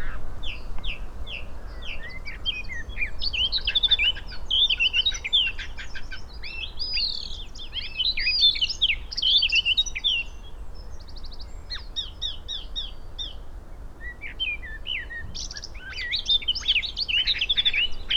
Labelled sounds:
Eurasian Blackcap (Sylvia atricapilla)
- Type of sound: song